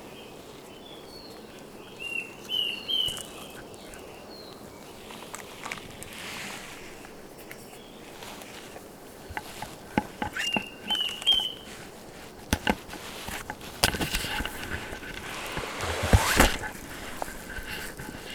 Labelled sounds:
Cundinamarca Antpitta (Grallaria kaestneri)
- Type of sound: song